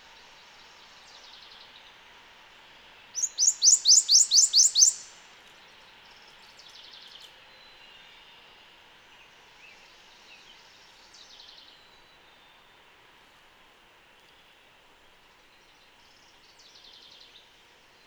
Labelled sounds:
Prothonotary Warbler (Protonotaria citrea)